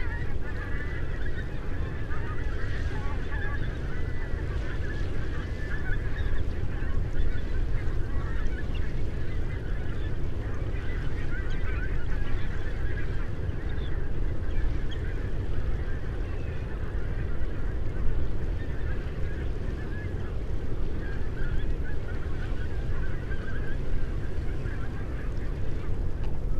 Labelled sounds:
Pink-footed Goose (Anser brachyrhynchus)